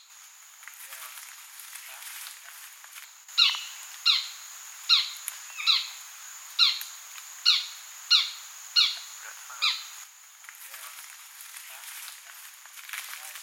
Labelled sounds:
Saffron-crested Tyrant-Manakin (Neopelma chrysocephalum)
- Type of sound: call
- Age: adult
- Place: ATTA Lodge, Iwokrama, Guyana
- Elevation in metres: 200
- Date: 2020-01-23 10:00
- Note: Calls from a single individual, perched nearby about 3 meters above ground in tall shrubs